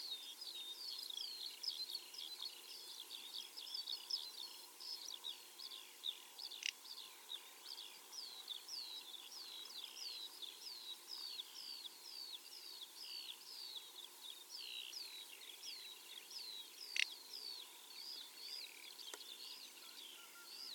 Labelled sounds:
Little Bustard (Tetrax tetrax)
- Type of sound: song